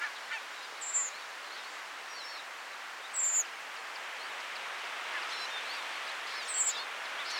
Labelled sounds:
Redwing (Turdus iliacus)
- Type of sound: call
- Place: Gedser, Kroghage, Denmark
- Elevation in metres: 3
- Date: 2017-10-29 10:16
- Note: Bird on migration. Filtering option 'high pass' used in Audacity